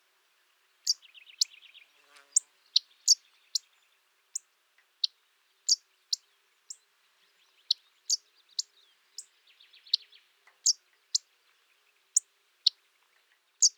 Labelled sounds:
Chestnut-eared Bunting (Emberiza fucata)
- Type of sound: alarm call
- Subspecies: fucata
- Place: Khingansky NR, Arkharinsky District, Amur Oblast, Russian Federation
- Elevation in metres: 260
- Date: 2010-06-19 07:30
- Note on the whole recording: In large area of wet grassland. Response to playback; other pairs in area. Normalised, 12dB HP filter at 1500Hz